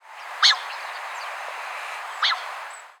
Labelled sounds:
Black-necked Swan (Cygnus melancoryphus)
- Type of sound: alarm call, call
- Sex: female, male
- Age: adult
- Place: Estero San Sebastián, San Antonio, Región de Valparaíso, Chile
- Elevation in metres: 10
- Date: 2011-08-20 09:30
- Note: DSC_2236 - Cisne de Cuello Negro - SN SB.wav